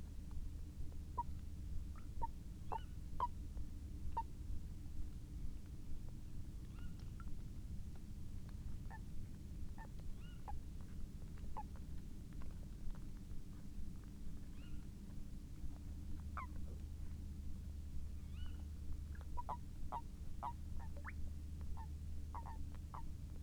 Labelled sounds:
Common Toad (Bufo bufo)
- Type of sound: advertisement call